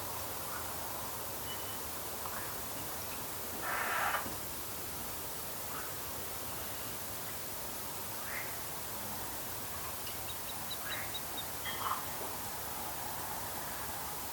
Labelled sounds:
Little Grebe (Tachybaptus ruficollis)
- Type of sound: nocturnal flight call
- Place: Kekerdom, Ubbergen, Gelderland, Netherlands
- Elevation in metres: 10
- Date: 2020-05-31 22:30
- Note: Unusual call of Little Grebe